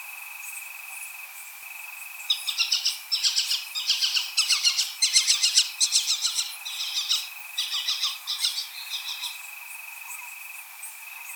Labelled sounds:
Little Owl (Athene noctua)
- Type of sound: call
- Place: Grosseto, Provincia di Grosseto, Toscana, Italy
- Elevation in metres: 0
- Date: 2015-06-30 02:00